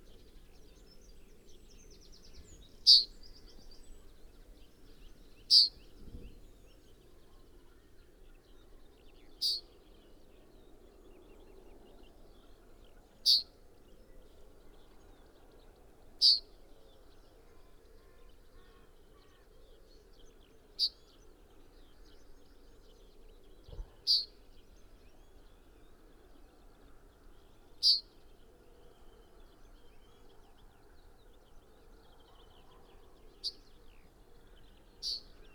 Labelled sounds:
Yellowhammer (Emberiza citrinella)
- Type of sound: call